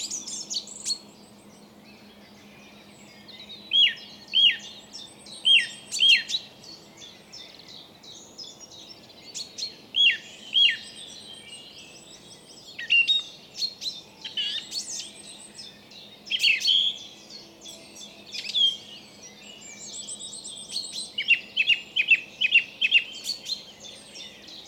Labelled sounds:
Song Thrush (Turdus philomelos)
- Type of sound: song